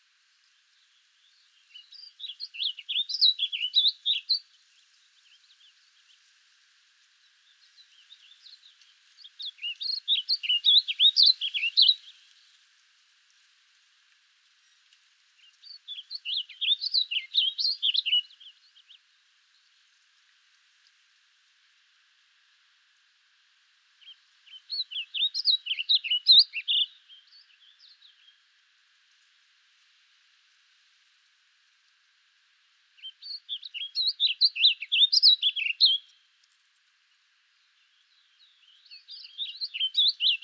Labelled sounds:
Warbling Vireo (Vireo gilvus)
- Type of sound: song